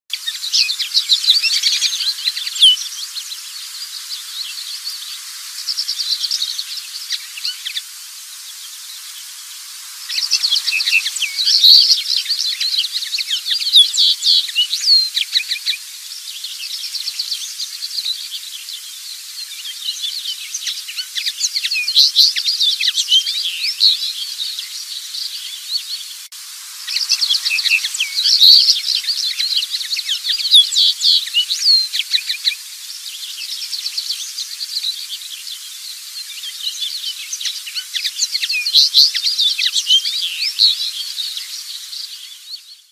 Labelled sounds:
Common Linnet (Linaria cannabina)
- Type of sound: song
- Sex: male
- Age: adult
- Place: Netersel, Bladel, Noord-Brabant, Netherlands
- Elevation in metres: 20
- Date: 2024-03-29 09:30